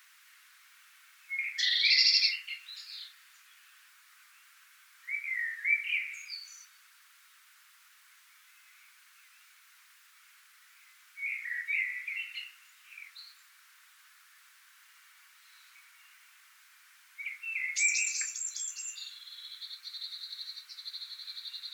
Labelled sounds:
Eurasian Blue Tit (Cyanistes caeruleus)